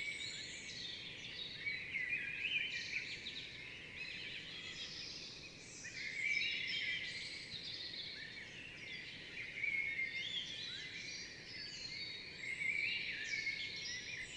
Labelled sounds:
Common Blackbird (Turdus merula)
- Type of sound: song